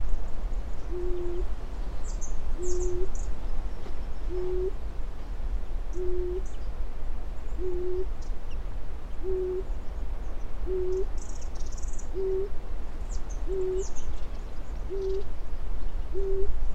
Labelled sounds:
Brush Bronzewing (Phaps elegans)
- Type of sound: call
- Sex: male
- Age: adult
- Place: Cheynes, City of Albany, Western Australia, Australia
- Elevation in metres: 20
- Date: 2021-12-14 10:30
- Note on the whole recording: Low-pass filter run in Audacity to remove some background noise. Adult male individual calling from a powerline nearby to the recordist